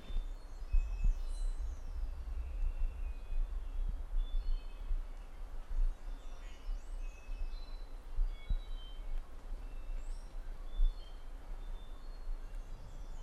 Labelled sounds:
Three-wattled Bellbird (Procnias tricarunculatus)
- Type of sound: song